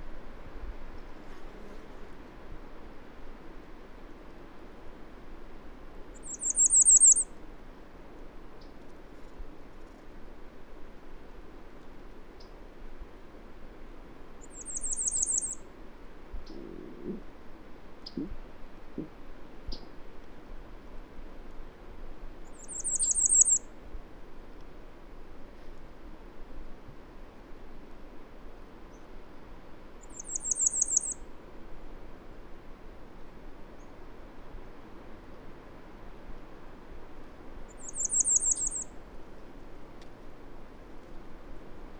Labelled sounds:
Bay-breasted Warbler (Setophaga castanea)
- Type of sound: song